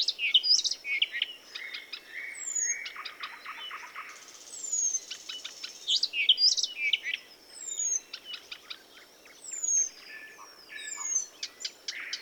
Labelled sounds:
Blyth's Reed Warbler (Acrocephalus dumetorum)